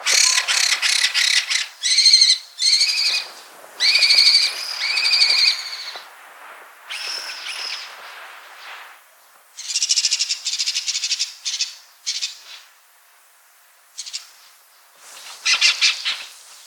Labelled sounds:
Lesser Kestrel (Falco naumanni)
- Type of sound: call
- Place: Saint-Pons-de-Mauchiens, Hérault, Languedoc-Roussillon Midi-Pyrénées, France
- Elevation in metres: 120
- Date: 2017-04-11 19:00